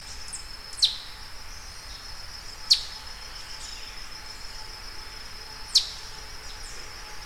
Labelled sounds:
Ruby-crowned Tanager (Tachyphonus coronatus)
- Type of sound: call
- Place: Angra dos Reis, Rio de Janeiro, Brazil
- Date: 2004-07-26 08:30
- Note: ID certainty 100%. (Archiv. tape 324 side B track 16 seq. A)